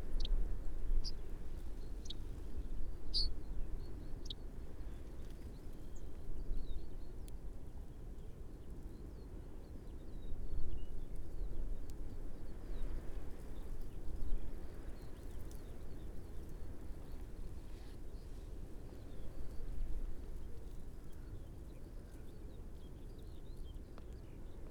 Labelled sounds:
Yellowhammer (Emberiza citrinella)
- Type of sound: song